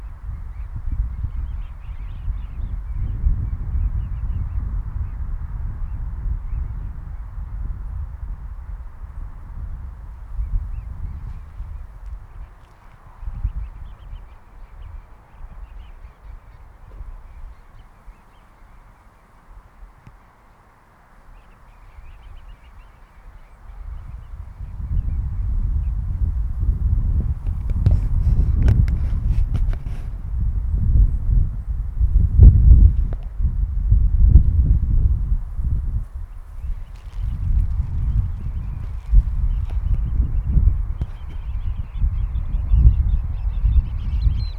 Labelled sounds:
Dunlin (Calidris alpina)
- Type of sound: call
- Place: Gmina Rydzyna (near Dąbcze), leszczyński, wielkopolskie, Poland
- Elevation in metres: 90
- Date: 2019-10-01 18:00
- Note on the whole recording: Group of 50 birds at shallow water reservoir. Recording at short distance but strong wind